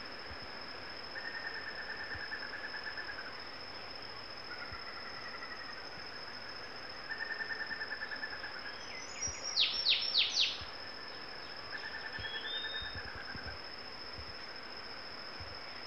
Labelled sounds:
Flavescent Warbler (Myiothlypis flaveola)
- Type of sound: call